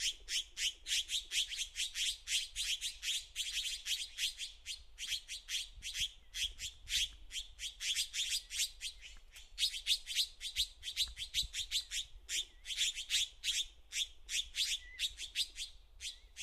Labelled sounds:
Mexican Jay (Aphelocoma wollweberi)
- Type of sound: call